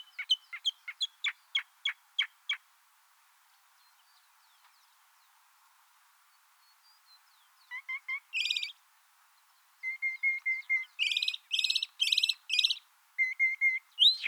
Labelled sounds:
Patagonian Mockingbird (Mimus patagonicus)
- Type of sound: song